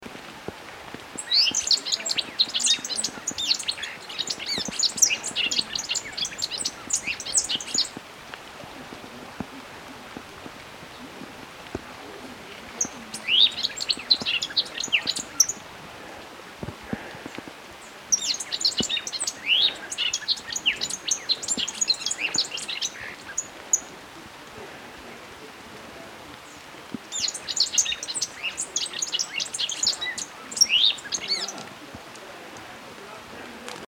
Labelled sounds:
Green-chinned Euphonia (Euphonia chalybea)
- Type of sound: song
- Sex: male
- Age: adult
- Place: Estrada Ribeirão do Tigre, Rio dos Cedros, Santa Catarina, Brazil
- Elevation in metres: 650
- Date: 2021-08-28 09:30